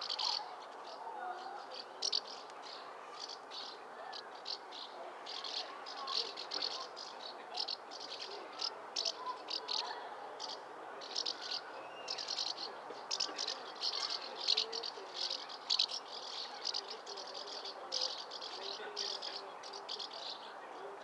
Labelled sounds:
Common House Martin (Delichon urbicum)
- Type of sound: flight call